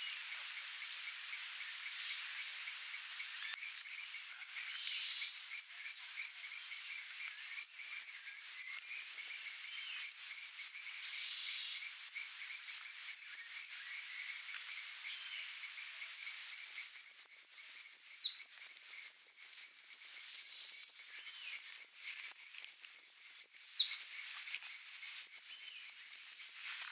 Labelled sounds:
Orange-headed Tanager (Thlypopsis sordida)
- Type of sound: song